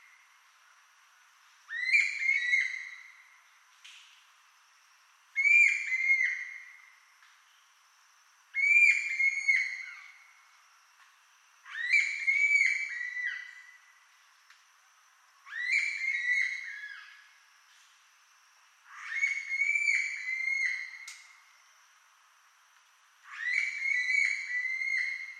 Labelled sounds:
Brown-winged Kingfisher (Pelargopsis amauroptera)
- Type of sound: song